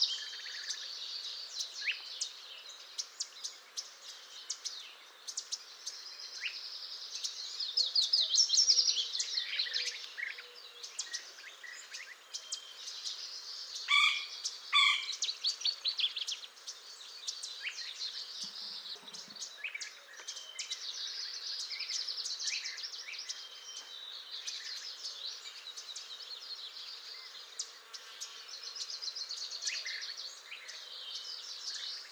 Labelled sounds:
Northern Waterthrush (Parkesia noveboracensis)